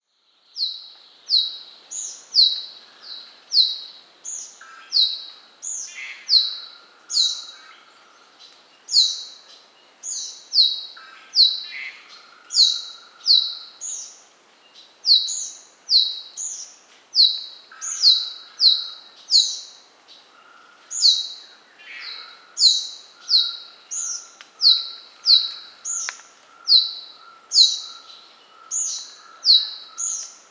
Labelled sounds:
Bornean Whistler (Pachycephala hypoxantha)
- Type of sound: song
- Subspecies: hypoxantha
- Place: Kiau view Trail, Kinabalu Park, Sabah, Malaysia
- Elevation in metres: 1700
- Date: 2017-12-29 17:02